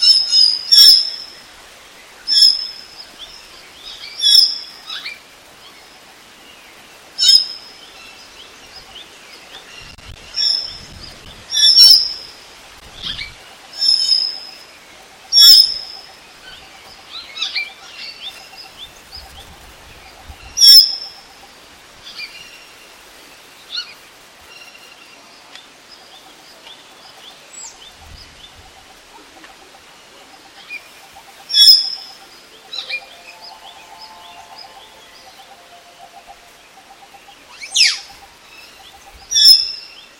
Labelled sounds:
Southern Hill Myna (Gracula indica)
- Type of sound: song